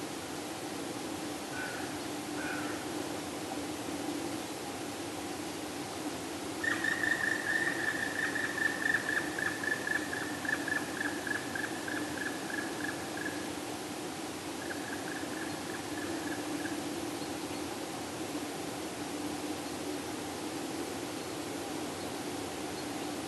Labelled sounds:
Black Woodpecker (Dryocopus martius)
- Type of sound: drumming